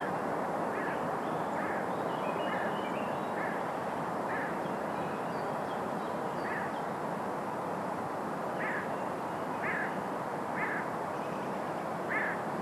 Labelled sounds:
Carrion Crow (Corvus corone)
- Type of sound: call
- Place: Augsburg, Stadtwald, near Lech km: 49, 6, Germany
- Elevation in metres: 500
- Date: 2014-07-17 07:30
- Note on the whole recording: in mixed forest ...sound was trapped